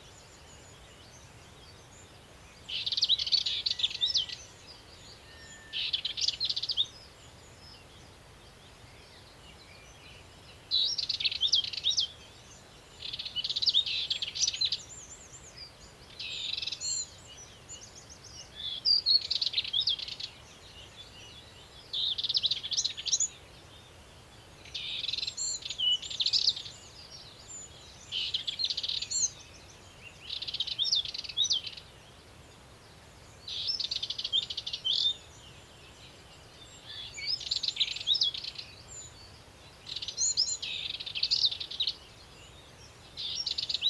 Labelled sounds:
Dartford Warbler (Curruca undata)
- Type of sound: song